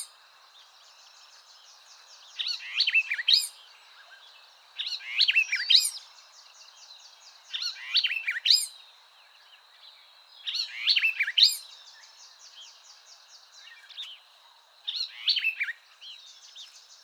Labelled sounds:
Slaty Vireo (Vireo brevipennis)
- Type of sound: song